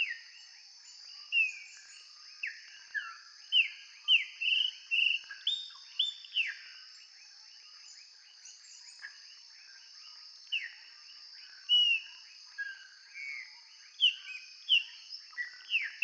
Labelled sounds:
Chopi Blackbird (Gnorimopsar chopi)